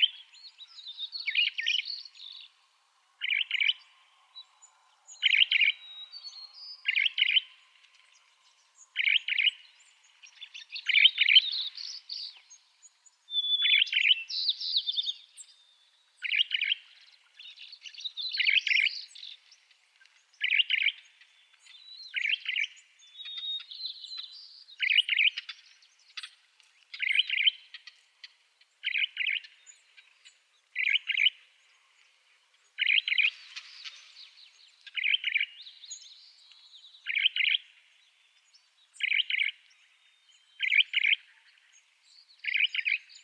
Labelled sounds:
Crissal Thrasher (Toxostoma crissale)
- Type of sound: call